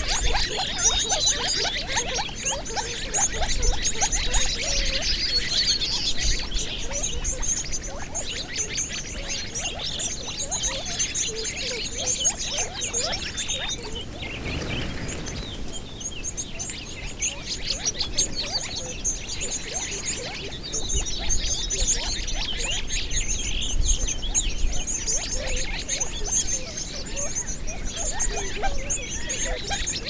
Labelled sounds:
Gambel's Quail (Callipepla gambelii)
- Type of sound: call